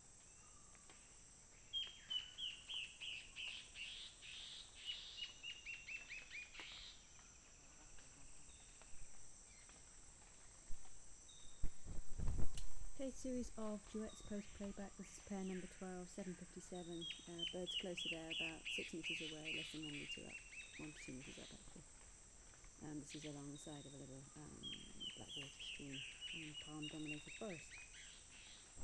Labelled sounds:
Peruvian Warbling Antbird (Hypocnemis peruviana)
- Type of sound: song